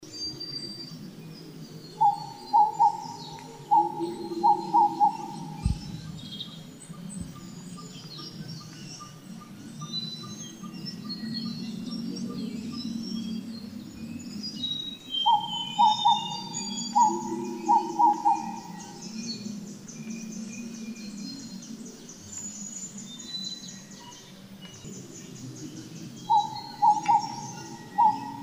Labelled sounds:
Sunda Owlet (Taenioptynx sylvaticus)
- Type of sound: song
- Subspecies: sylvaticus
- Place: Mount Kerinci, West Sumatra, Sumatra, Indonesia
- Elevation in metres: 1900
- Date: 2008-07-16 07:42